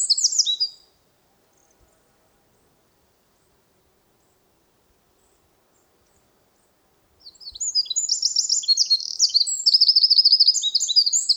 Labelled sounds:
Eurasian Wren (Troglodytes troglodytes)
- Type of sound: song